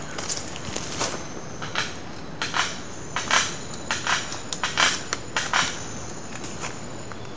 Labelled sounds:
Yellow-eared Toucanet (Selenidera spectabilis)
- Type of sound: call
- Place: San Ramón, Provincia de Alajuela, Costa Rica
- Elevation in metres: 1100
- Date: 2017-09-17 11:30